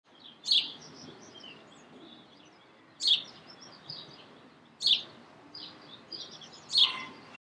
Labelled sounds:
Italian Sparrow (Passer italiae)
- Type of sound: song
- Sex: male
- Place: Intragna, Locarno, Ticino, Switzerland
- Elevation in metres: 260
- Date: 2017-06-16 09:00